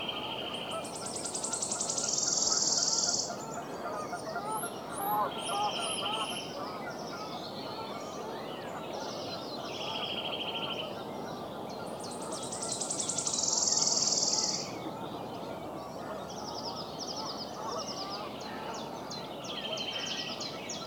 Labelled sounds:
Wood Warbler (Phylloscopus sibilatrix)
- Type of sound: song